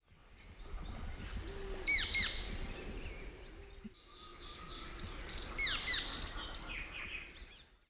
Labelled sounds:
Grey-capped Flycatcher (Myiozetetes granadensis)
- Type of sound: call, song
- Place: Puerto Rico, Manuripi, Pando Department, Bolivia
- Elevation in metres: 170
- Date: 2022-09-18 07:23
- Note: intermezzo between calls/songs shortened by 10 seconds